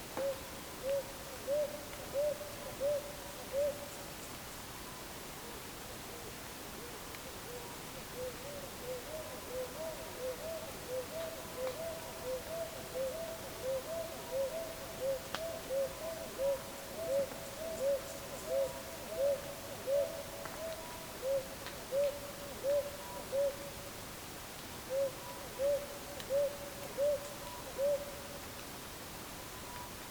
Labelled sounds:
Northern Boobook (Ninox japonica)
- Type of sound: song